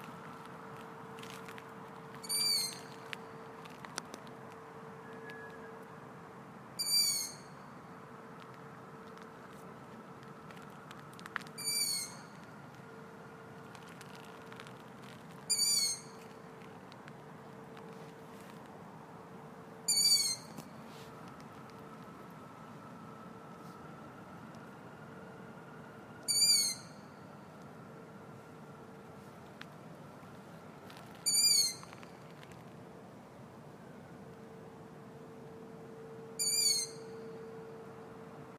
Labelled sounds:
Long-eared Owl (Asio otus)
- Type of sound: begging call